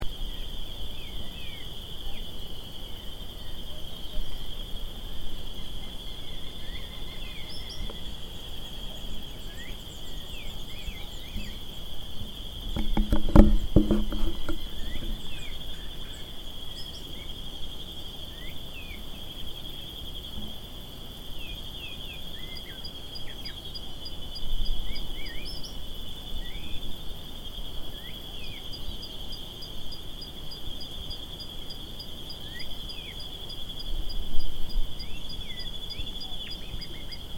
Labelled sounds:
Great Thrush (Turdus fuscater)
- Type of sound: call
- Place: Heliconia, Antioquia, Colombia
- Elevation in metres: 1700
- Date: 2017-06-29 06:00
- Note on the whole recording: One Male seen and heard on forest edge of montane forest, perched on canopy. Recording distance was 20 meters